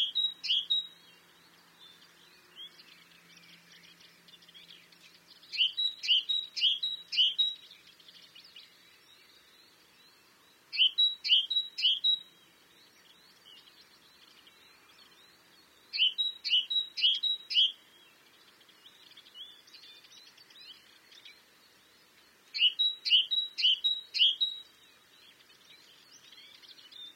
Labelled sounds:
Great Tit (Parus major)
- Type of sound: song